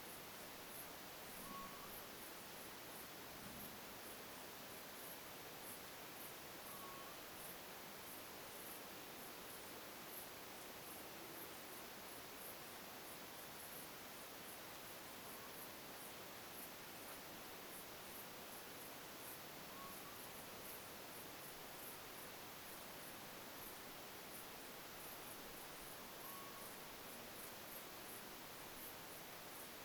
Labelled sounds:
Little Owl (Athene noctua)
- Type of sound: call